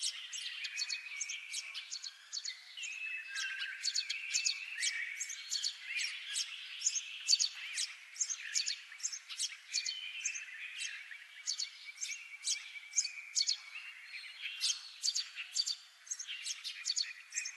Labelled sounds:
Eurasian Tree Sparrow (Passer montanus)